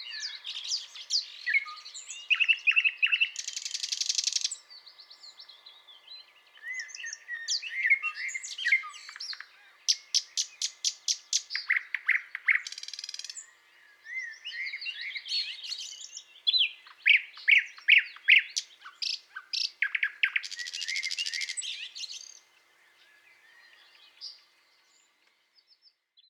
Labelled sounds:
Thrush Nightingale (Luscinia luscinia)